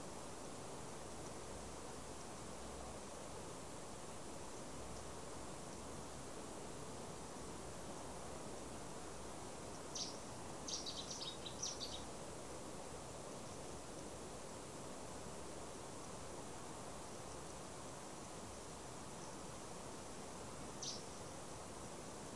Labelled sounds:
Cetti's Warbler (Cettia cetti)
- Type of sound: song